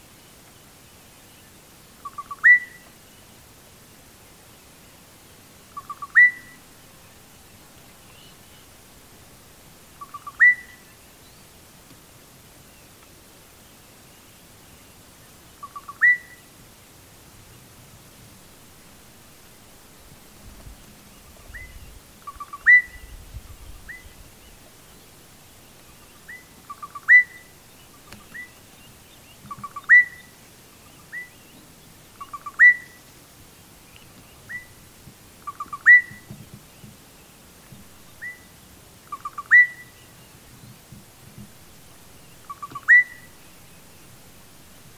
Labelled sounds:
Bokmakierie (Telophorus zeylonus)
- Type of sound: call